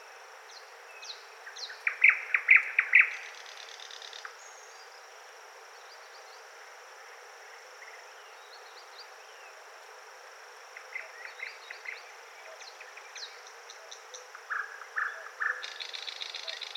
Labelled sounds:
Thrush Nightingale (Luscinia luscinia)
- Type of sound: song